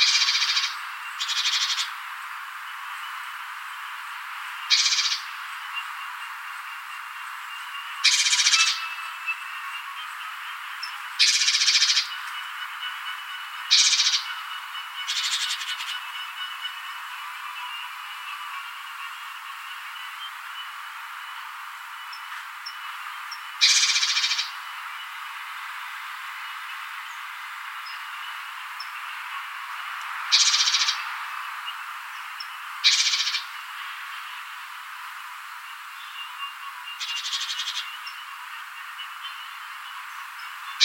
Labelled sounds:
Great Tit (Parus major)
- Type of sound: alarm call